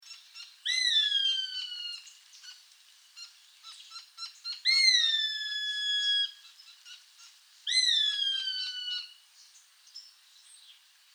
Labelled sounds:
Grey Hawk (Buteo plagiatus)
- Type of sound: call
- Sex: female, male
- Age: adult
- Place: San Bernardino National Wildlife Refuge, Cochise County, Arizona, United States
- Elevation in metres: 1100
- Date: 2020-07-03 09:27
- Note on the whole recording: two adults, different from recorded before, probably near their nest; both birds nearly perfectly overlapped after 1:03